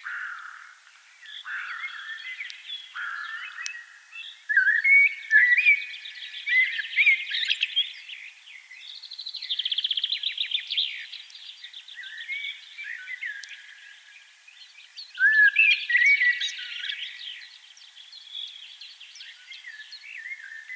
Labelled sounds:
Common Blackbird (Turdus merula)
- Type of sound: song